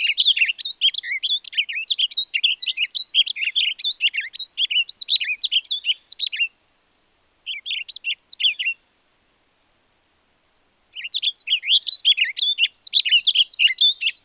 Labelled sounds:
Warbling Vireo (Vireo gilvus)
- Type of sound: song